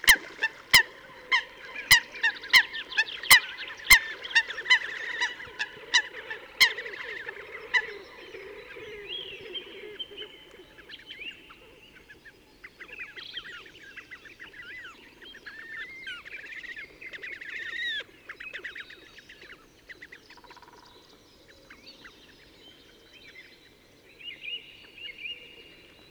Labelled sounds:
Horned Grebe (Podiceps auritus)